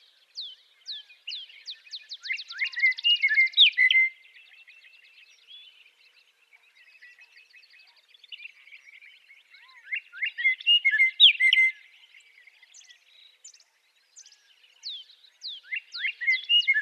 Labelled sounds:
Scott's Oriole (Icterus parisorum)
- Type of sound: dawn song